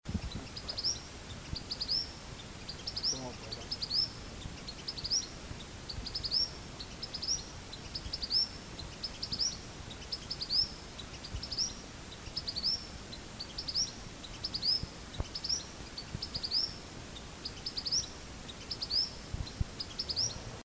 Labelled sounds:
Northern Tufted Flycatcher (Mitrephanes phaeocercus)
- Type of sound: song
- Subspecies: berlepschi
- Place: 20km NNE Pedro Vicente Maldonado, Imbabura, Ecuador
- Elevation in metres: 500
- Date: 1997-07-14 15:20
- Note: Excited singing from bird (same as last cut) after more playback